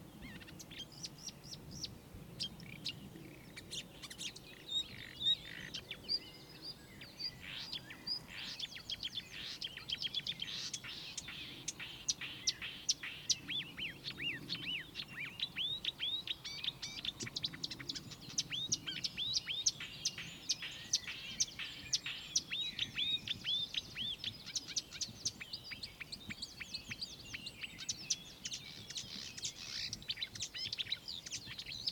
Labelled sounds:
Marsh Warbler (Acrocephalus palustris)
- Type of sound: song